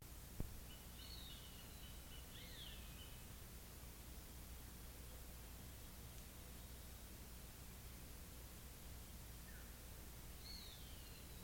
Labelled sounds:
Roadside Hawk (Rupornis magnirostris)